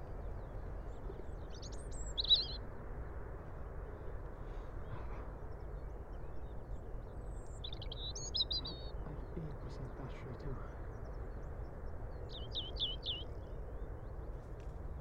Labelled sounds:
European Robin (Erithacus rubecula)